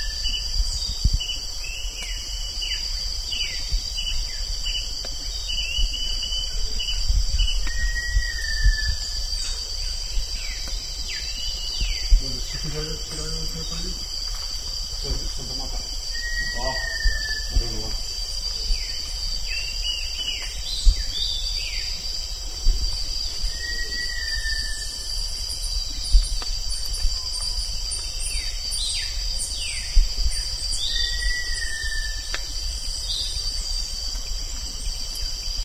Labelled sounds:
Little Tinamou (Crypturellus soui)
- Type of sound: song